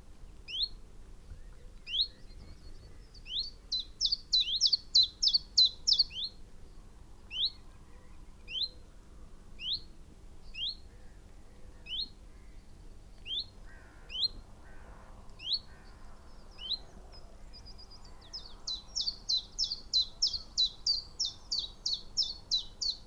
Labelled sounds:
Common Chiffchaff (Phylloscopus collybita)